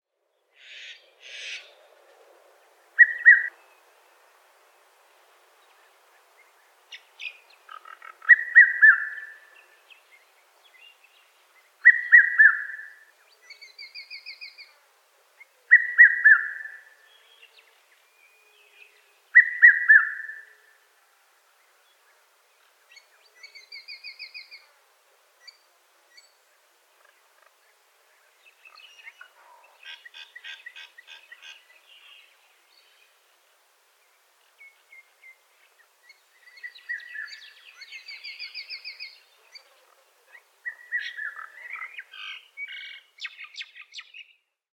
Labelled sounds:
Ovambo Sparrowhawk (Accipiter ovampensis)
- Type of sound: call
- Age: adult
- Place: City of Matlosana (near Klerksdorp), Southern DC, North West, South Africa
- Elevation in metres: 1400
- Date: 2021-11-13 08:00
- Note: Calling from large stand of bluegum trees. There is a Cuckoo and Common Myna calling, but a raptor can clearly be herd among those calls